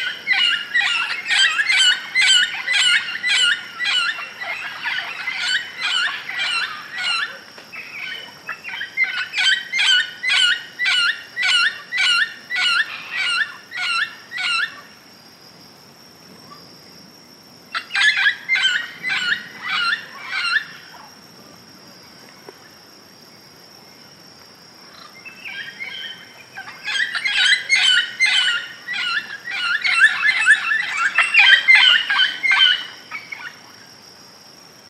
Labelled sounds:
Red-tailed Amazon (Amazona brasiliensis)
- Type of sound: song